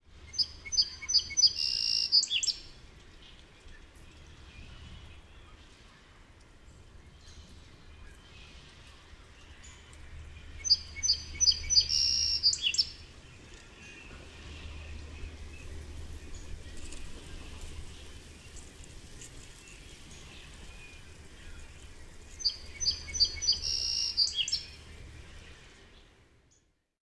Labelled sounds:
Song Sparrow (Melospiza melodia)
- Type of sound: song
- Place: Toronto, Toronto Division, Ontario, Canada
- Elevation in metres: 80
- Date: 2019-04-01 15:00